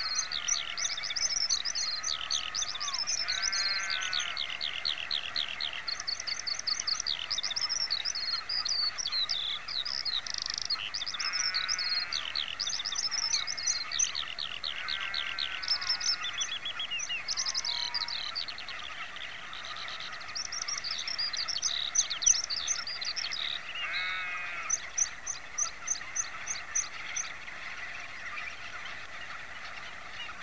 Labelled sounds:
Eurasian Skylark (Alauda arvensis)
- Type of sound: song